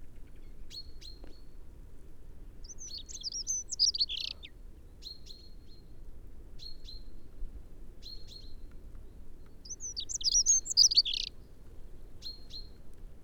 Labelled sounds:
Dunnock (Prunella modularis)
- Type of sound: song